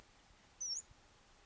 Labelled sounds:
Yellow-browed Warbler (Phylloscopus inornatus)
- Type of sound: call
- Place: Province de Boulemane, Fès-Boulemane, Morocco
- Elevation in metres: 950
- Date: 2017-10-22 09:00
- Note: Call after ringing